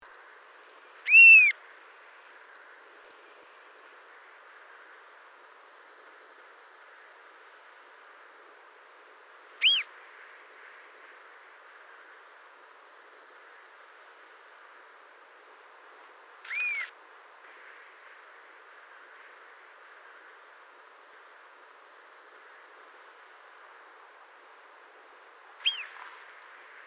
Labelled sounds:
Diademed Sandpiper-Plover (Phegornis mitchellii)
- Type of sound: call
- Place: Patapampa, Arequipa, Peru
- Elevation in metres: 4750
- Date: 2009-11-13 09:50
- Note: this call was only given while the bird was on the ground, and always by one member of the pair (the slightly darker and more marked on...male?). Heavy wind noise partially filtered out